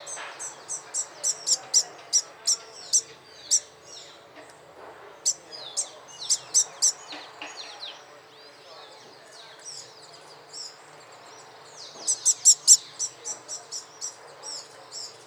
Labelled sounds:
Lesser Antillean Bullfinch (Loxigilla noctis)
- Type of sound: call
- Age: juvenile
- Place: Anse Chastanet, St Lucia
- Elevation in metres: 30
- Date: 2005-07-10 08:30